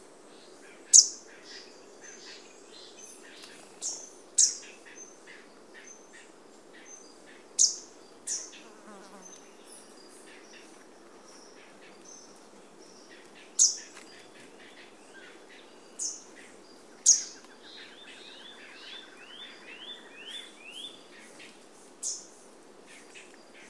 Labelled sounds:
Chestnut-capped Warbler (Basileuterus delattrii)
- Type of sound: call
- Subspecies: actuosus
- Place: Isla Coiba, Panama
- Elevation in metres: 10
- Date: 2019-07-08 10:45
- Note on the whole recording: Same individuals as in XC496266